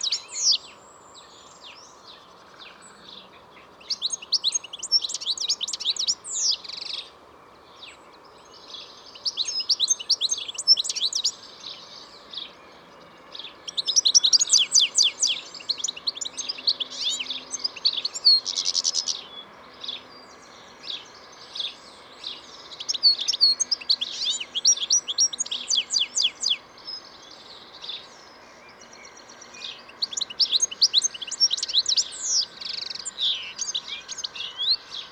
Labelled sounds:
European Goldfinch (Carduelis carduelis)